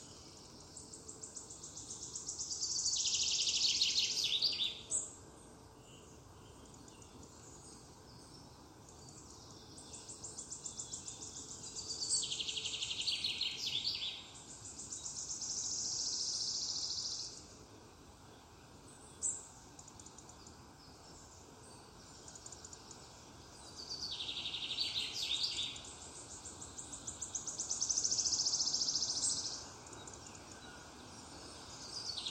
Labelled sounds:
Wood Warbler (Phylloscopus sibilatrix)
- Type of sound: song